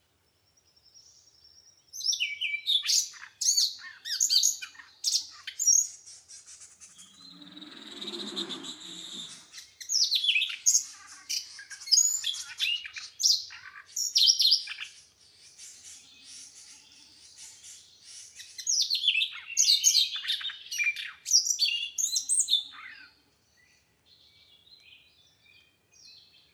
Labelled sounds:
Siberian Rubythroat (Calliope calliope)
- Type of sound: song